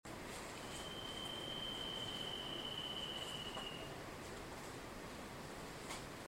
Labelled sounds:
Little Bronze Cuckoo (Chrysococcyx minutillus)
- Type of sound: call, song
- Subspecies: russatus
- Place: Cassowary House, Kuranda, Queensland, Australia
- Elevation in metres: 360
- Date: 2014-10-21 10:00